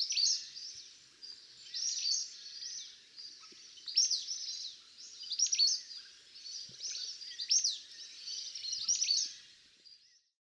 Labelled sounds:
Southern Scrub Flycatcher (Sublegatus modestus)